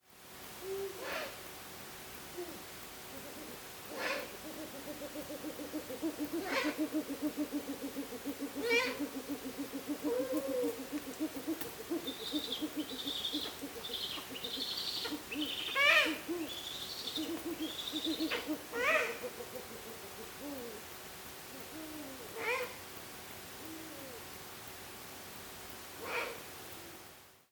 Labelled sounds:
Eurasian Eagle-Owl (Bubo bubo)
- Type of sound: begging call, call, duet
- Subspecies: bubo
- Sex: female, male
- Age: adult
- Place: Genova, Italy
- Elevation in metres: 0
- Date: 2021-02-15 01:10